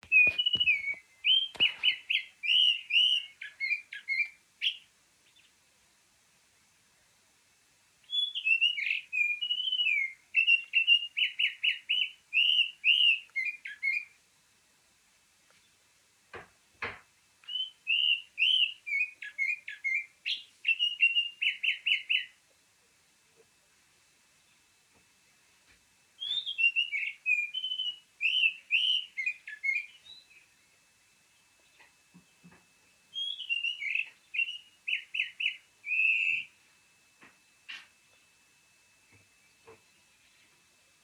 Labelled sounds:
White-throated Robin-Chat (Cossypha humeralis)
- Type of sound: song
- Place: San Sebastian, Vilankulo, Inhambane Province, Mozambique
- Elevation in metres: 0
- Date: 2021-05-13 05:50